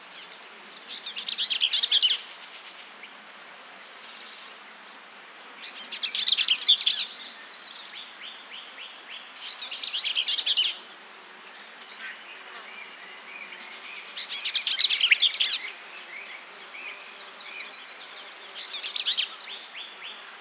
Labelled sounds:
Bell's Vireo (Vireo bellii)
- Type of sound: song
- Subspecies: arizonae
- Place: Cherry Creek, Gila County, Arizona, United States
- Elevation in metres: 800
- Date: 2015-05-02 09:20